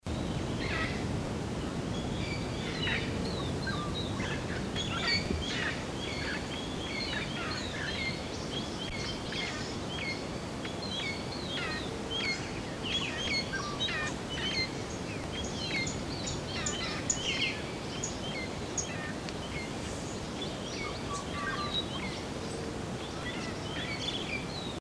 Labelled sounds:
Red-lored Amazon (Amazona autumnalis)
- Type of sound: call
- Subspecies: lilacina
- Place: Guayas: Cerro Blanco, Ecuador
- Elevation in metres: 300
- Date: 2000-02-26 06:00